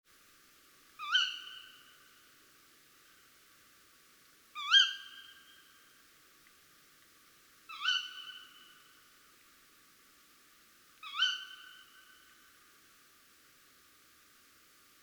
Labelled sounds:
Tawny Owl (Strix aluco)
- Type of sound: call, song
- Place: Källedalen, Fröstorp, Tibro, Västergötland, Sweden
- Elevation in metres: 140
- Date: 2013-08-14 01:39